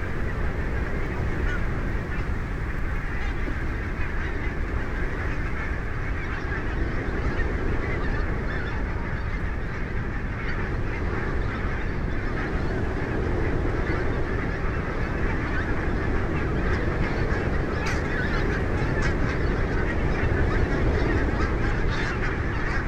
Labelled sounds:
Barnacle Goose (Branta leucopsis)